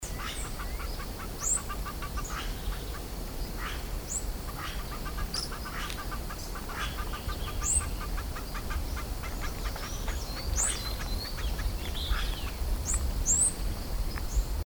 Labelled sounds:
Golden-chevroned Tanager (Thraupis ornata)
- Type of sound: Call
- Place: Parque Nacional Itatiaia (Hotel Simon), Rio de Janeiro, Brazil
- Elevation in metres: 1080
- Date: 2004-02-22